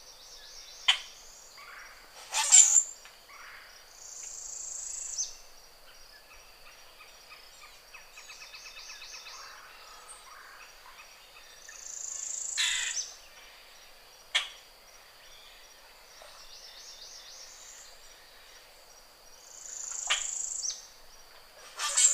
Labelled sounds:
Common Grackle (Quiscalus quiscula)
- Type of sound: song